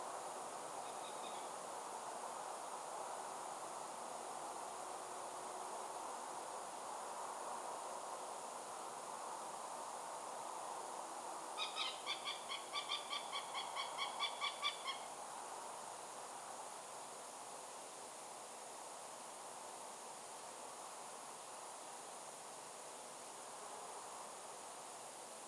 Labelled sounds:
Common Moorhen (Gallinula chloropus)
- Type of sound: flight call
- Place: Amersfoort, Graaf Janlaan, Utrecht, Netherlands
- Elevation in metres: 10
- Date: 2019-04-17 02:40